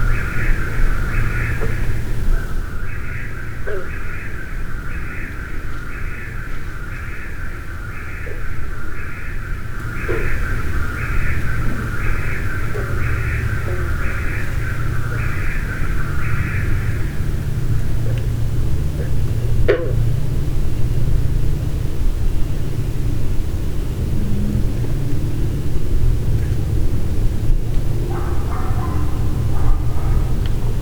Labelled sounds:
Eastern Whip-poor-will (Antrostomus vociferus)